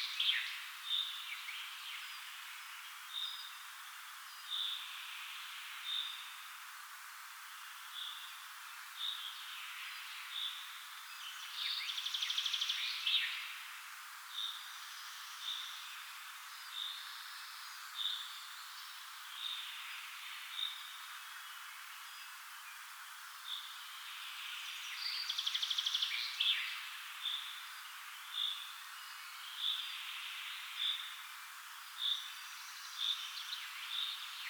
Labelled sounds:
Common Chaffinch (Fringilla coelebs)